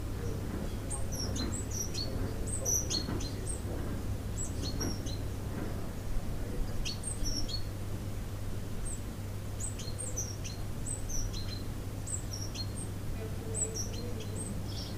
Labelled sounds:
Great Tit (Parus major)
- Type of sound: call
- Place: Roosendaal, Roosendaal, Noord-Brabant, Netherlands
- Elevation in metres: 10
- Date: 2021-07-15 20:05